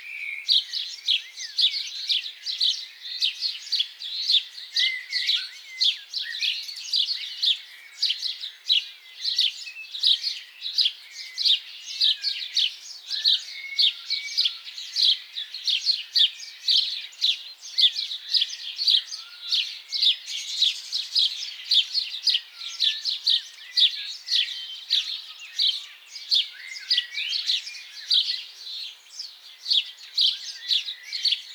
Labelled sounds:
Italian Sparrow (Passer italiae)